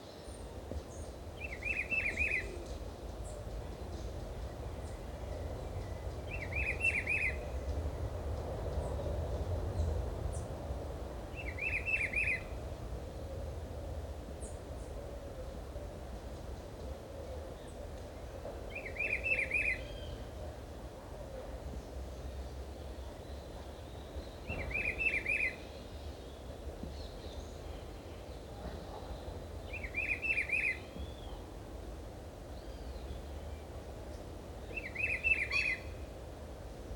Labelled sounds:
Rufous-browed Peppershrike (Cyclarhis gujanensis)
- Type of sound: song
- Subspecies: ochrocephala
- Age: adult
- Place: Zoológico Municipal de Guarulhos, Guarulhos, São Paulo, Brazil
- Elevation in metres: 750
- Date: 2020-07-14 07:00